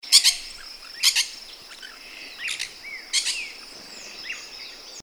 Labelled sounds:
Maroon-bellied Parakeet (Pyrrhura frontalis)
- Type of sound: canto
- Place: Trilha do Portal do Céu, Patrimonio da Penha-ES, Espírito Santo, Brazil
- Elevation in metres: 850
- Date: 2016-09-30 09:25